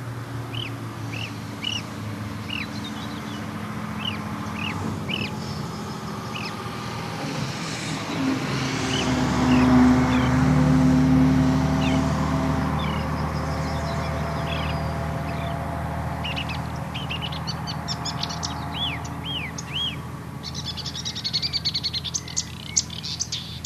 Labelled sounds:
Marsh Warbler (Acrocephalus palustris)
- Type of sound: song